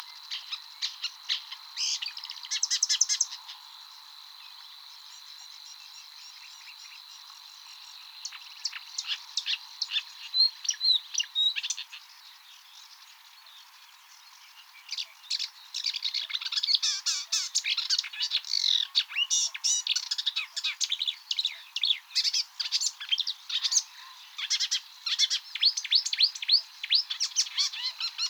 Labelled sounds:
Marsh Warbler (Acrocephalus palustris)
- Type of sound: song
- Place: Uckermark (near Schwedt/Oder), Gryfino County, Brandenburg, Germany
- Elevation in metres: 0
- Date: 2019-05-18 06:30